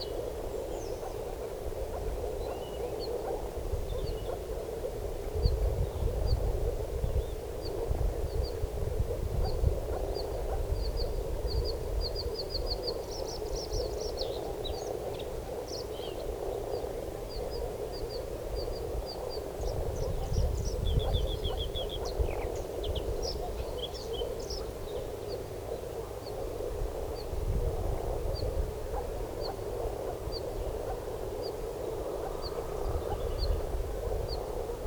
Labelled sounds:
Bluethroat (Luscinia svecica)
- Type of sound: song